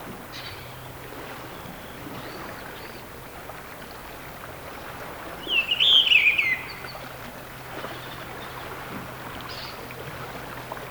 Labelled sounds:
Blue Rock Thrush (Monticola solitarius)